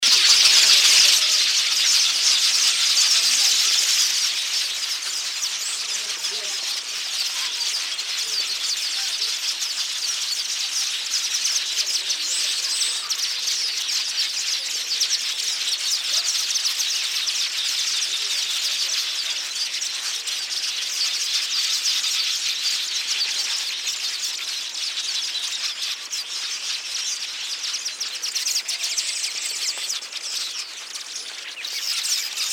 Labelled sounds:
Village Weaver (Ploceus cucullatus)
- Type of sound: song, colony
- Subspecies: nigriceps
- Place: Ngulia Lodge, Tsavo West NP, Kenya
- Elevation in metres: 950
- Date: 2018-12-08 17:58